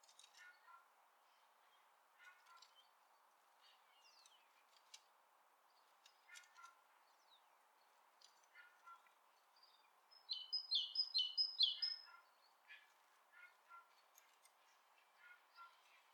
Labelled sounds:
Great Tit (Parus major)
- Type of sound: song